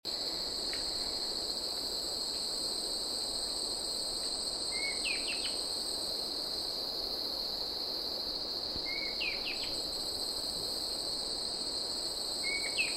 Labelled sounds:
Imeri Warbling Antbird (Hypocnemis flavescens)
- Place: PNN Chiribiquete, sararamano, Colombia
- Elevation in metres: 350
- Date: 2000-01-04